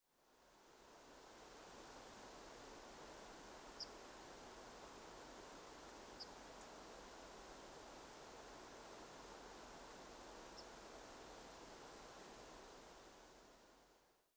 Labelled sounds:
Grey Wagtail (Motacilla cinerea)
- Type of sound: nocturnal flight call
- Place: Robertsfors Ö, Robertsfors Municipality, Västerbottens län, Sweden
- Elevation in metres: 0
- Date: 2022-10-16 05:00